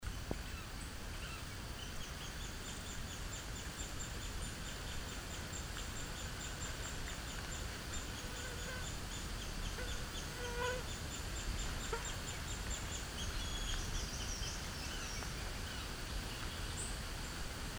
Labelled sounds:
Grey-collared Becard (Pachyramphus major)
- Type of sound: begging call
- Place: Tamaulipas, Rancho del Cielo, Mexico
- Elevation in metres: 1100
- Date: 1991-08-09
- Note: Calls from a recently-fledged juvenile following adults around